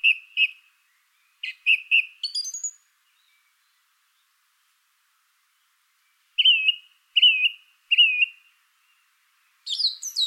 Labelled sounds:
Song Thrush (Turdus philomelos)
- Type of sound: song